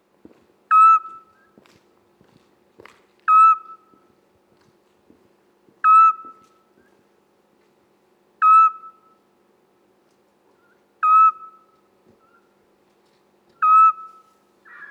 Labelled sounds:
Eurasian Scops Owl (Otus scops)
- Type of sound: song
- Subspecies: cycladum
- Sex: female, male
- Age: adult
- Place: İbradı, Antalya, Turkey
- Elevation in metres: 800
- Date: 2023-05-06 20:00